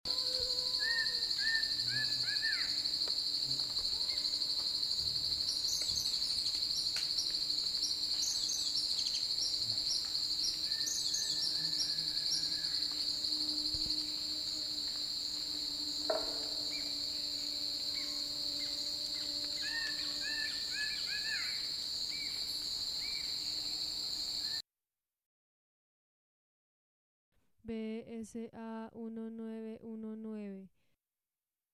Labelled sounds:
Mouse-colored Antshrike (Thamnophilus murinus)
- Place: PNN Chiribiquete, sararamano, Colombia
- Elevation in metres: 350
- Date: 2000-01-04